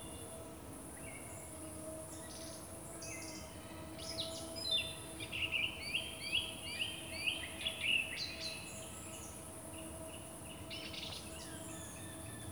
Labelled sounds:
Song Thrush (Turdus philomelos)